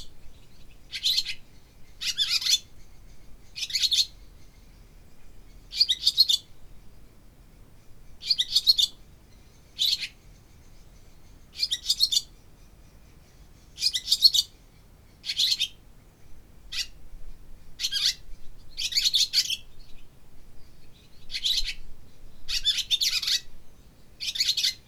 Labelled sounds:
Barn Swallow (Hirundo rustica)
- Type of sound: call